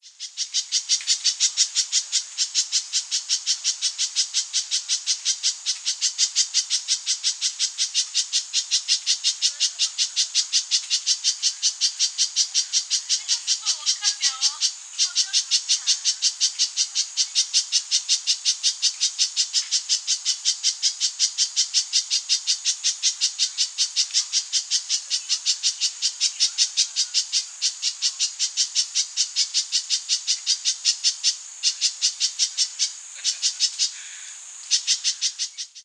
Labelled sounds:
Little Spiderhunter (Arachnothera longirostra)
- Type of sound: call
- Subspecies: cinireicollis
- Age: adult
- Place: Dairy Farm Nature Park, Singapore
- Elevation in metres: 50
- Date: 2020-10-18 11:30